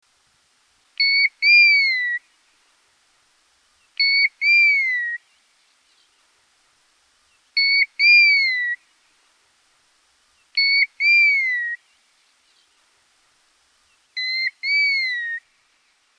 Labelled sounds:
European Golden Plover (Pluvialis apricaria)
- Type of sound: song
- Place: Kaakkurinaro, Sodankylä, Lapland, Finland
- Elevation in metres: 220
- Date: 1999-06-03